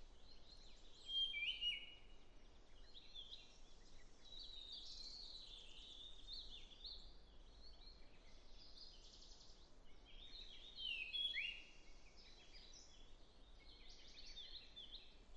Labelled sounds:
Blue-fronted Robin (Cinclidium frontale)
- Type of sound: song